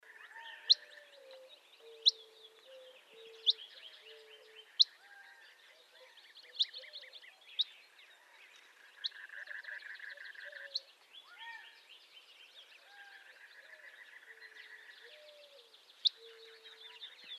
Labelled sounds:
American Dusky Flycatcher (Empidonax oberholseri)
- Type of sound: call
- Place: Portal, Arizona, United States
- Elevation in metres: 1400
- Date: 2015-05-12 05:18
- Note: calls of migrant in mesquite scrub